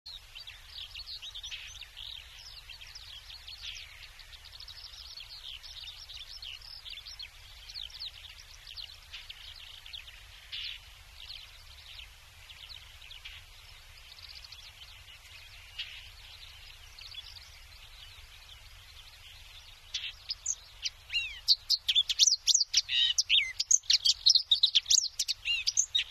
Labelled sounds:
Common Whitethroat (Curruca communis)
- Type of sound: song
- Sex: male
- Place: el planerón, belchite, zaragoza, aragón, Spain
- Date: 2017-04-24
- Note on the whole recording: En un solitario taray que destaca en una zona esteparia